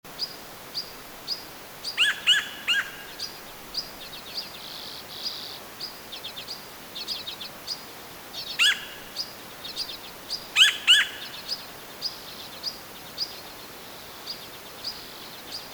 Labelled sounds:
Siberian Jay (Perisoreus infaustus)
- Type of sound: call
- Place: Aptavaara, Sweden
- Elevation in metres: 440
- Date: 2023-07-18 06:00